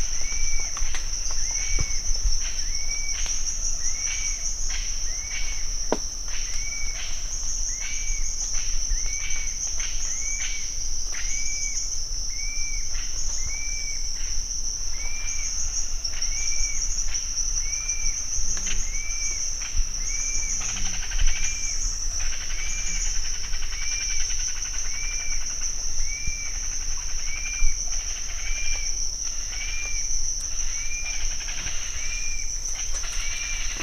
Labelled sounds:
Bronzy Jacamar (Galbula leucogastra)
- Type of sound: call